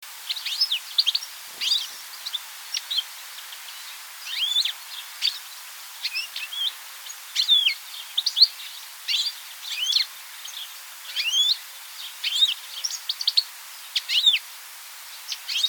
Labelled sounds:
European Goldfinch (Carduelis carduelis)
- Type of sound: song
- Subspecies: britannica
- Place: Terrington St Clement, Norfolk, United Kingdom
- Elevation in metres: 1
- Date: 2009-12-26